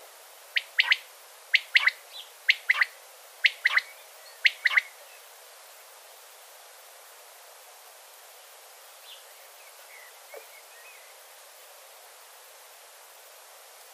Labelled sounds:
Common Quail (Coturnix coturnix)
- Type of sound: song